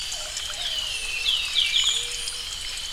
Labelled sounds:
Golden-faced Tyrannulet (Zimmerius chrysops)
- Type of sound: song
- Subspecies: chrysops
- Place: Finca Monteverde at Olinda II, Merida, Venezuela
- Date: 2000-07-27 06:30
- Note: ID certainty 100%. (Archiv. tape 113 side A track 21 seq. A)